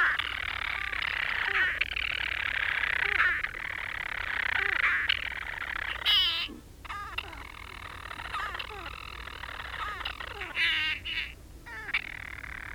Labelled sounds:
European Storm Petrel (Hydrobates pelagicus)